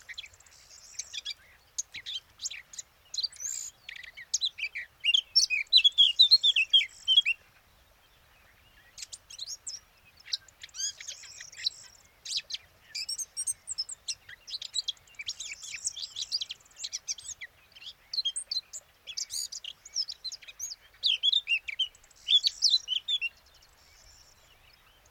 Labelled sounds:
Eurasian Blackcap (Sylvia atricapilla)
- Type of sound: song